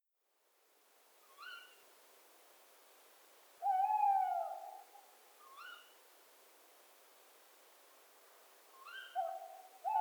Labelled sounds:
Tawny Owl (Strix aluco)
- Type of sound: call, song
- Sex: female, male
- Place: Essen-Fischlaken, Nordrhein-Westfalen, Germany
- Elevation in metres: 120
- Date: 2018-02-17 06:30